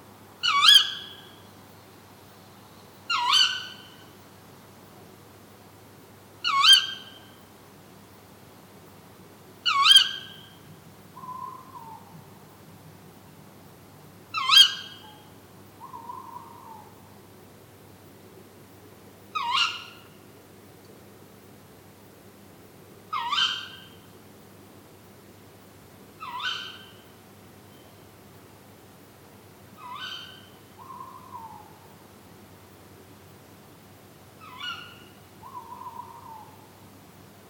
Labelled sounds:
Tawny Owl (Strix aluco)
- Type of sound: call